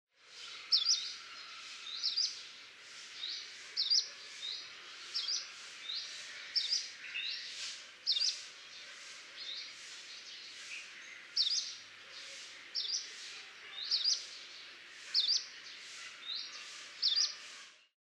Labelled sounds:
Hume's Leaf Warbler (Phylloscopus humei)
- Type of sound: call
- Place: Jodhpur, Jodhpur, Rajasthan, India
- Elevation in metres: 220
- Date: 2019-02-24 07:00